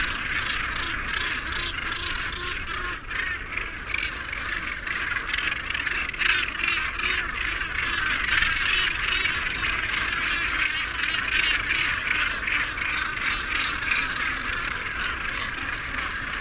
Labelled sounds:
Northern Gannet (Morus bassanus)